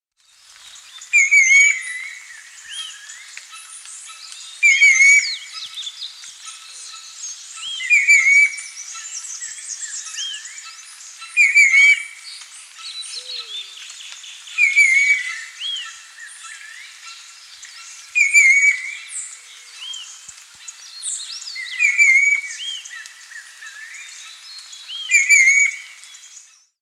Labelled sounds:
Watkins's Antpitta (Grallaria watkinsi)
- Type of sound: song
- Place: Macara - Sozoranga, Loja 600 -, Ecuador
- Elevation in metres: 1200
- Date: 1993-12-22